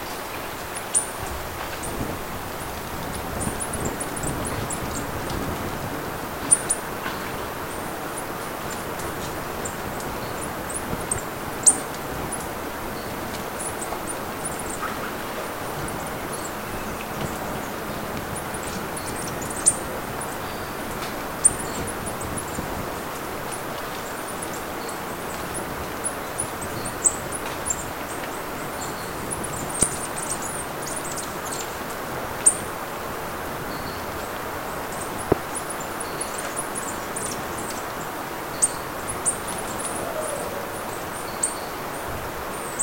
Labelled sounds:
Blue-and-black Tanager (Tangara vassorii)
- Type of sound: call